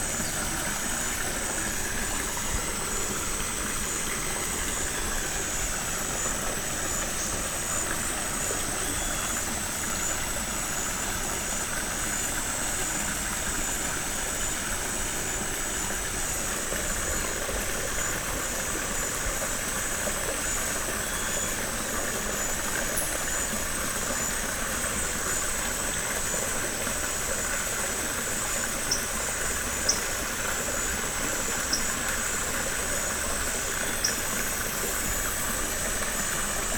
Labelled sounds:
Buff-rumped Warbler (Myiothlypis fulvicauda)